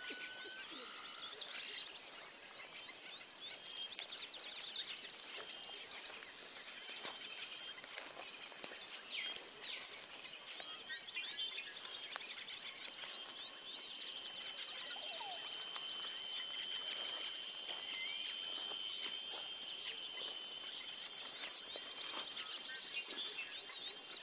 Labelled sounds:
Red-winged Blackbird (Agelaius phoeniceus)
- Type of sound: call